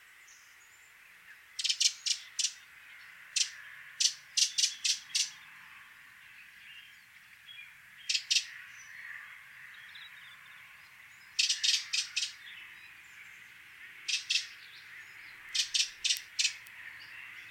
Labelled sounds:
Redwing (Turdus iliacus)
- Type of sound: alarm call
- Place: Gmina Goniądz (near Mierkienniki), moniecki, podlaskie, Poland
- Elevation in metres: 110
- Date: 2019-03-30 18:30
- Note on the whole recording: in reeds, sleeping place